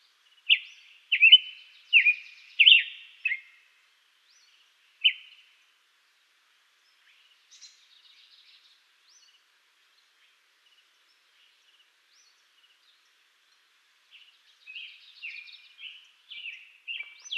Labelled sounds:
Hepatic Tanager (Piranga hepatica)